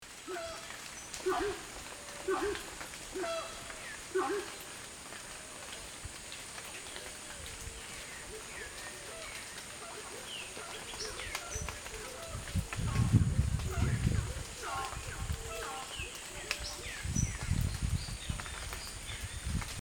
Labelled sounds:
Horned Screamer (Anhima cornuta)
- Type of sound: song
- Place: Hacienda Vuelta Larga, Venezuela
- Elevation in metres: 110
- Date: 2014-08-02 08:30
- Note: bird calling from a lower tree at the lake of Finca Vuelta Larga - another bird response from the other side of the lake